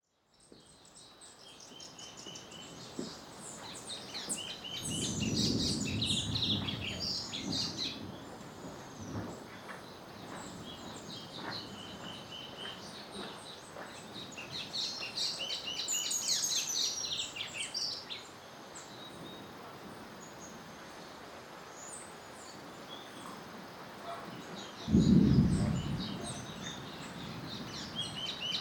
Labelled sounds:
Variable Seedeater (Sporophila corvina)
- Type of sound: song
- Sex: male
- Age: adult
- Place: Pocosol, Children's Eternal Rainforest, Costa Rica
- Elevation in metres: 800
- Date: 2023-08-13 12:30
- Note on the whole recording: recorded from about 10m away, bird perched in a tree about 6-7m off the ground, singing as a rainstorm was about to start (thunder in the background), recorded at the station